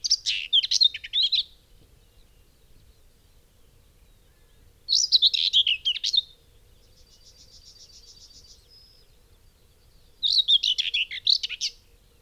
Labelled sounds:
Common Whitethroat (Curruca communis)